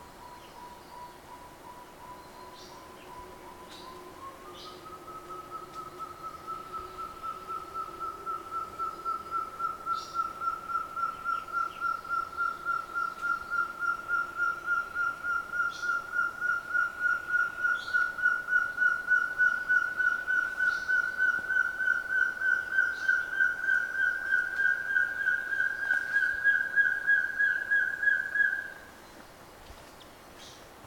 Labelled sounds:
Red-breasted Partridge (Arborophila hyperythra)
- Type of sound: song